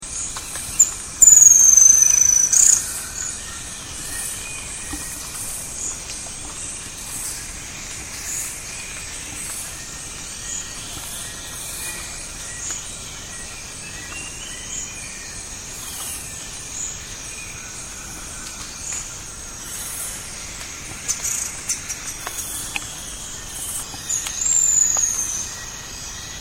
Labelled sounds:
Golden-crowned Spadebill (Platyrinchus coronatus)
- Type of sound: song
- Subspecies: coronatus
- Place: Sachavacayoc Lodge, Tambopata, Peru
- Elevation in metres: 270
- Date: 2003-09-26 6:30
- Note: two-part song. 'tk trrrrrrr?'